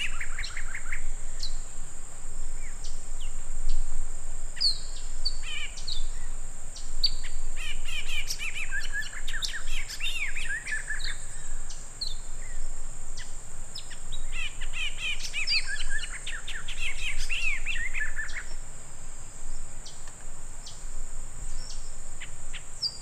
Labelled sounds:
Sulawesi Myna (Basilornis celebensis)
- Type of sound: call